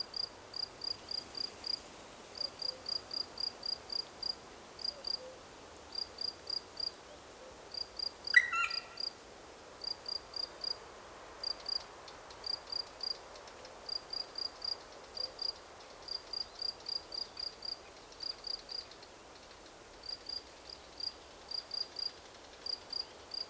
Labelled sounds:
Black Woodpecker (Dryocopus martius)